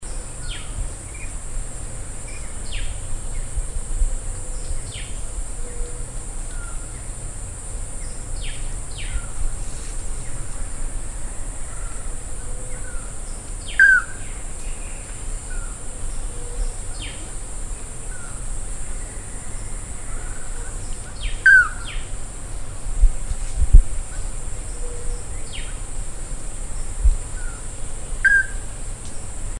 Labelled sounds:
Lance-tailed Manakin (Chiroxiphia lanceolata)
- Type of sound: song
- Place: Colombia Parque Nacional Natural Macuira, Colombia
- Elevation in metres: 500
- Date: 2005-07-05 08:00